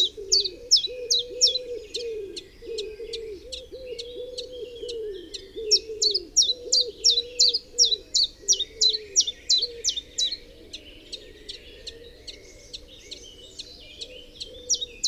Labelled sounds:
Common Chiffchaff (Phylloscopus collybita)
- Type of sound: song